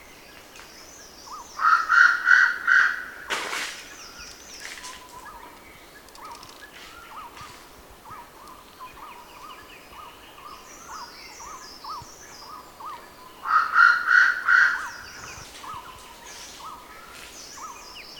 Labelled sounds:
Grey Peacock-Pheasant (Polyplectron bicalcaratum)
- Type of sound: call